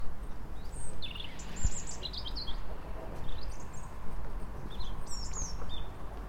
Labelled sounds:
European Robin (Erithacus rubecula)
- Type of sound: song
- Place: Baix Camp (near Cambrils), Tarragona, Catalunya, Spain
- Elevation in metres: 0
- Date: 2020-11-14 09:30